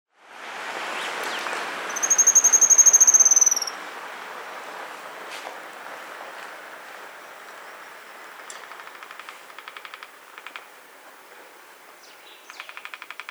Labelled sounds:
Ocellated Piculet (Picumnus dorbignyanus)
- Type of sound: drumming, song
- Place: W of Comarapa, Santa Cruz dept., Bolivia
- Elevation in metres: 2200
- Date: 2016-09-09 07:30
- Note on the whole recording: Song and drumming in response to playback from a male about 1-4m up in deciduous arid woodland along road